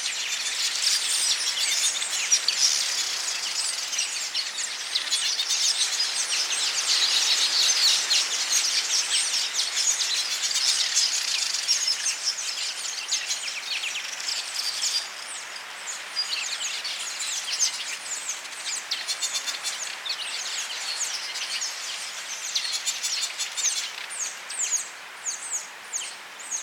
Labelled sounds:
Eastern Golden Weaver (Ploceus subaureus)